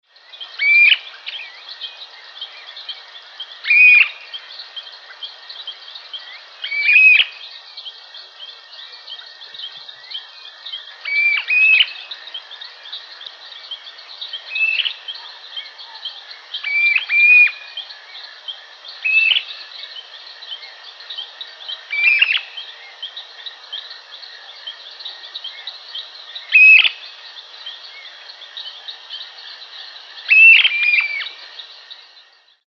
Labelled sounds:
Narrow-billed Woodcreeper (Lepidocolaptes angustirostris)
- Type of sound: call
- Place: Laguna Ibera, Corrientes, Argentina
- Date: 1999-09-23